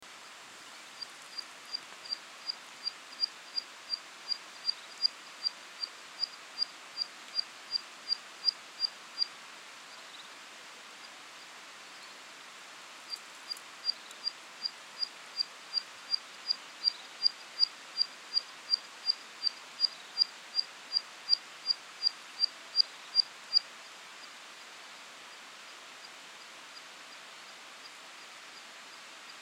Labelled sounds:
Neddicky (Cisticola fulvicapilla)
- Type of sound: song
- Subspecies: dumicola
- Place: Harold Porter Botanical garden, Betty's Bay, Western Cape, South Africa
- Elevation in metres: 40
- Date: 2019-11-19 14:17